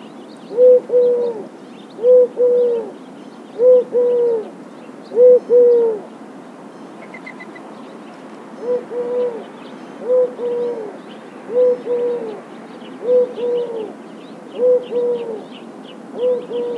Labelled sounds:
Eurasian Collared Dove (Streptopelia decaocto)